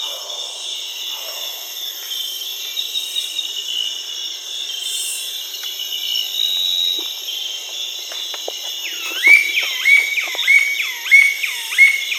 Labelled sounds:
Bar-bellied Woodcreeper (Hylexetastes stresemanni)
- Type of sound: song